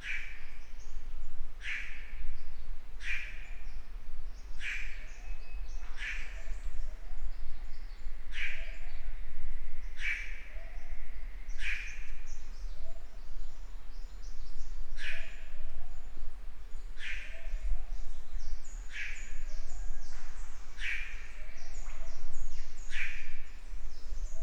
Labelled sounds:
Satin Bowerbird (Ptilonorhynchus violaceus)
- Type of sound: call